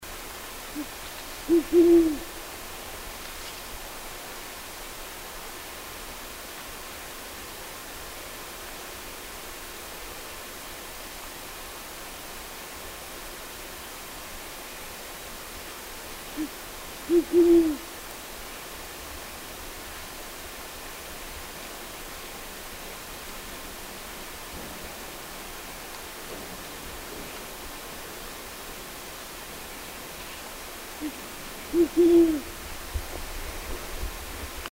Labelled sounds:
Brown Wood Owl (Strix leptogrammica)
- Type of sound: song
- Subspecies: newarensis
- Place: Yongkola, Bhutan
- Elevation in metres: 1600
- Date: 2012-11-18 05:00
- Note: A distant bird singing from a line of trees across from our campsite